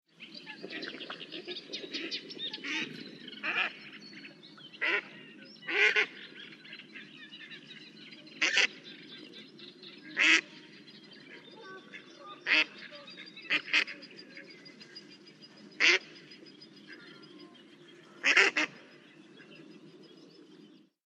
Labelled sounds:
Mallard (Anas platyrhynchos)
- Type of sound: call
- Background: Kleine Karekiet )
- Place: Lauwersmeer, Groningen, Netherlands
- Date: 2007-05-17 20:35
- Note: Female in flight